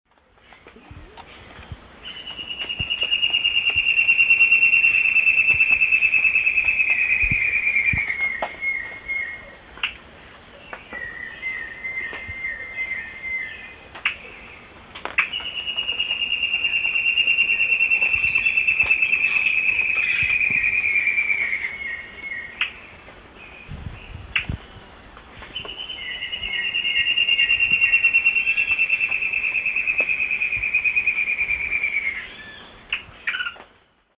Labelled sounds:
White-browed Antbird (Myrmoborus leucophrys)
- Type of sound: song
- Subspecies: leucophrys
- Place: Pastaza: Kapawi area, left bank Río Pastaza, Ecuador
- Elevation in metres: 250